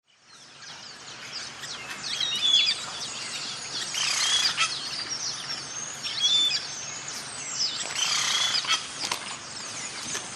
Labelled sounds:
Yellow-rumped Cacique (Cacicus cela)
- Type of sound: call, song
- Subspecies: cela
- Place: Tundayme (ECSA camp), Zamora Chinchipe, Ecuador
- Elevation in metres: 850
- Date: 2018-11-28 07:00